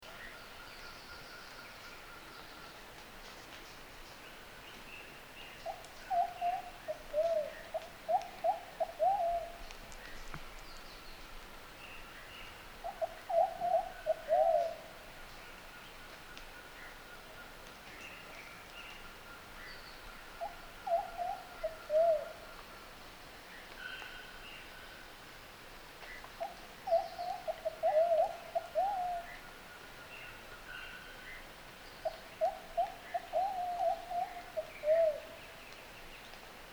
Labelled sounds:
Plumbeous Pigeon (Patagioenas plumbea)
- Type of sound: song
- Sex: female, male
- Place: Reserva Biológica do Tinguá, Nova Iguaçu, RJ, Brazil
- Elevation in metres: 830
- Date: 2017-09-08 07:00
- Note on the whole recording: Spontaneous songs. The male was courting the female in the tree canopy. A couple was vocalizing during courtship